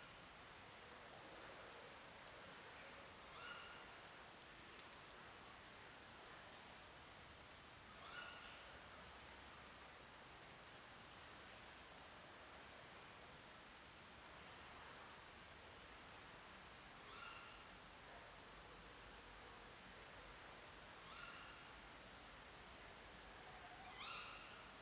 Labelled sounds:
Tawny Owl (Strix aluco)